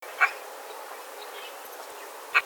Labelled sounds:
White-bellied Go-away-bird (Crinifer leucogaster)
- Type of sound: call
- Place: Babati, Manyara Region, Tanzania
- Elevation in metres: 1000
- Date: 2018-06-13 15:30